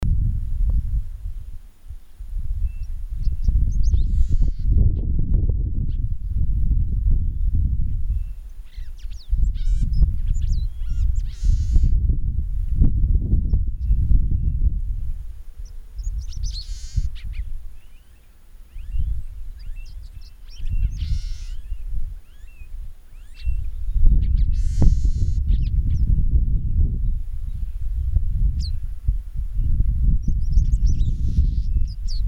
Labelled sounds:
Red-breasted Blackbird (Leistes militaris)
- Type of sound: song
- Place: Finca Bayano (La Jagua Marsh), Panama
- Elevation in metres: 100
- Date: 2017-02-20 07:30